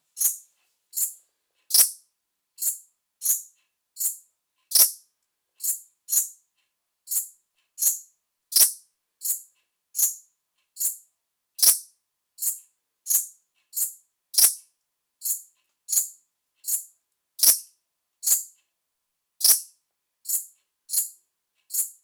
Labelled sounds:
Psorodonotus specularis
- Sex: male
- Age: adult
- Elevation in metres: 1816
- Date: 2006-08-18 09:27
- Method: studio recording
- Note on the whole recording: original filename: PSSP0604.wav, Aufnahmentfernung ca. 80 cm; Tier in Gazekäfig, von ventral; andere Männchen im Hintergrund